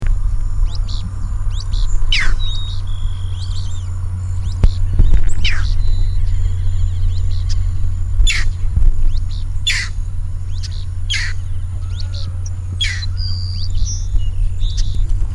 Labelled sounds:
Striated Heron (Butorides striata)
- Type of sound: song
- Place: Lagoa da Confusão, Tocantins, Brazil
- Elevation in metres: 180
- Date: 2010-05-01 08:30